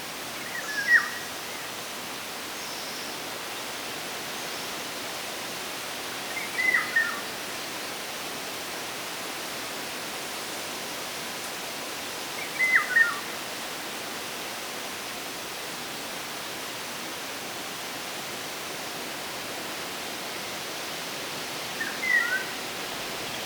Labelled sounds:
Eurasian Golden Oriole (Oriolus oriolus)
- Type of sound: song